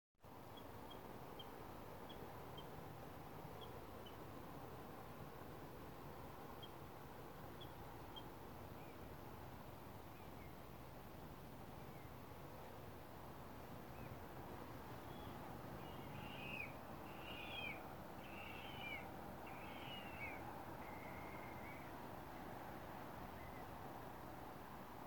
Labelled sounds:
Water Rail (Rallus aquaticus)
- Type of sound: call
- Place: Uppsala, Uppsala, Uppsala län, Sweden
- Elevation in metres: 20
- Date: 2020-09-17 19:30